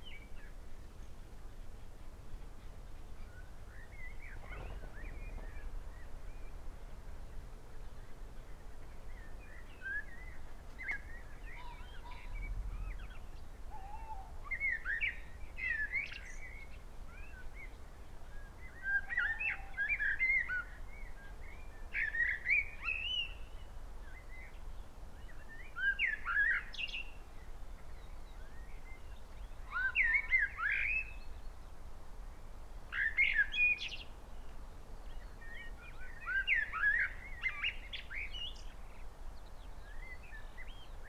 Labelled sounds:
Common Blackbird (Turdus merula)
- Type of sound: song